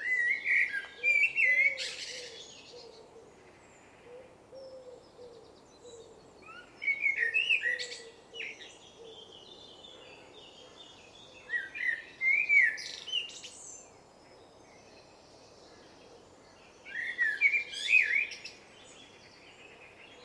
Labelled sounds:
Common Blackbird (Turdus merula)
- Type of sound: song